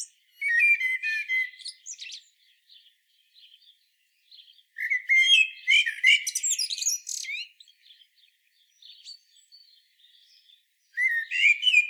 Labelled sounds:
Common Blackbird (Turdus merula)
- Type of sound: song